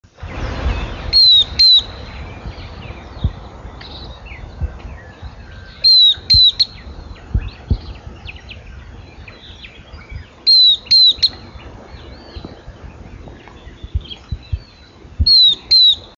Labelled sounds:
Tumbes Pewee (Contopus punensis)
- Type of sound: song
- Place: Near Quebrada Frejolillo - Piura, Peru
- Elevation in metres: 1000
- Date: 2007-01-12 11:00